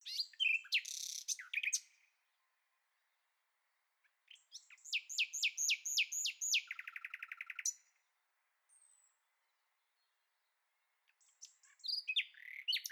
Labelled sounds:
Common Nightingale (Luscinia megarhynchos)
- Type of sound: song
- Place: Bernissart, Hainaut, Wallonie, Belgium
- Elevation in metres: 20
- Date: 2018-04-18 05:30